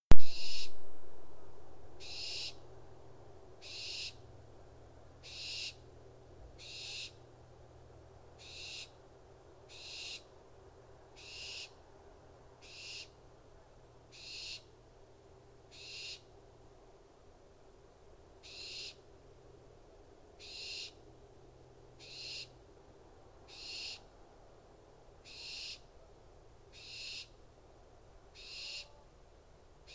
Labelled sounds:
American Barn Owl (Tyto furcata)
- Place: Port Townsend, Jefferson County, Washington, United States
- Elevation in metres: 10
- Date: 2020-07-19 21:30
- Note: In flight recording using iPhone and parabolic microphone. At least three different individuals were active this nice flying in and out of the artificial nest boxes in the tree and on the WDF&W boat barn. Actively hunting over the pasture. Gain increased using Audacity, no other editing applied